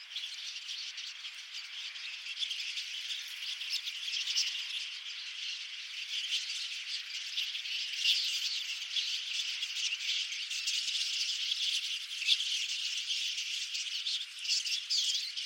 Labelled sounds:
Purple Sandpiper (Calidris maritima)
- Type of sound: call, flight call
- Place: Grindøysundet, Tromsø, Norway
- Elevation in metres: 1
- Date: 2015-01-18 11:00